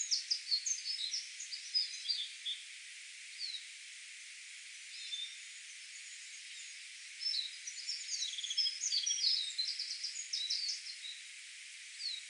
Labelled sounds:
Eurasian Wren (Troglodytes troglodytes)
- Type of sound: song